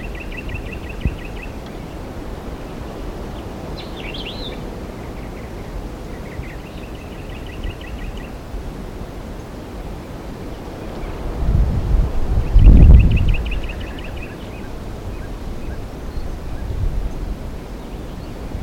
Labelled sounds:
White-eyed Vireo (Vireo griseus)
- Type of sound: song